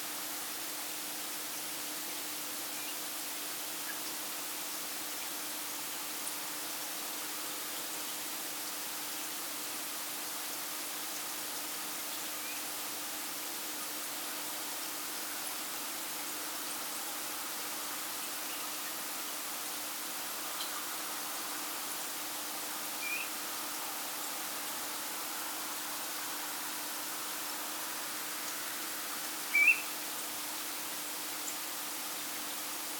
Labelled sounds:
Common Ringed Plover (Charadrius hiaticula)
- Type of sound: nocturnal flight call
- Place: Bergschenhoek, Lansingerland, Zuid-Holland, Netherlands
- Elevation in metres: 0
- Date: 2023-09-05 04:28